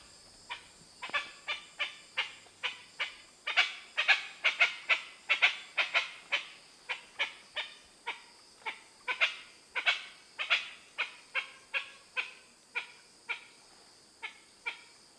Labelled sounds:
Brown-mandibled Aracari (Pteroglossus mariae)
- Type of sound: call
- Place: Puerto Rico, Manuripi, Pando Department, Bolivia
- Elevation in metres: 170
- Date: 2021-10-20 12:36
- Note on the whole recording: in tall terra firme forest